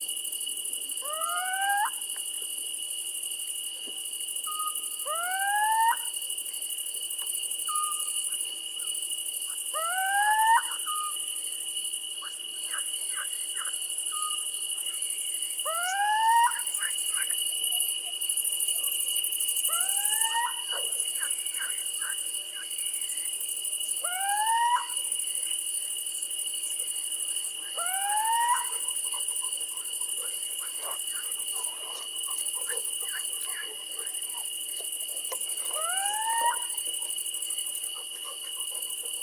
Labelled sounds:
Little Owl (Athene noctua)
- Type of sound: call
- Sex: male
- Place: Località Poderone, Magliano in Toscana, Grosseto, Italy
- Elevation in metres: 130
- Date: 2009-07-02 22:00